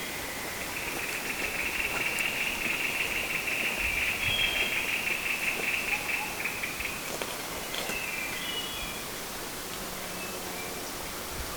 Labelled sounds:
Placid Greenbul (Phyllastrephus placidus)
- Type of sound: call
- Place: Nyamigado camp (and day trips from here), Mafwemiro forest, Mpwapwa, Dodoma Region, Tanzania
- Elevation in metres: 1996
- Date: 2019-06-21 17:01